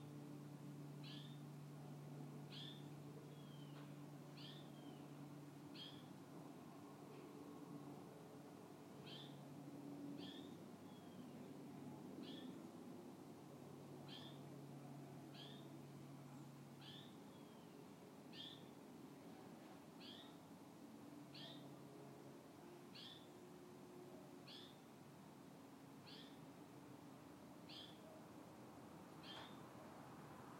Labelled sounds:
Austral Thrush (Turdus falcklandii)
- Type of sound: call
- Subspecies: magellanicus
- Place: PD1277-Avenida Simón Bolívar / Esq. Pedro Torres (near Ñuñoa), Santiago, Región Metropolitana, Chile
- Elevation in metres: 600
- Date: 2020-05-09 09:00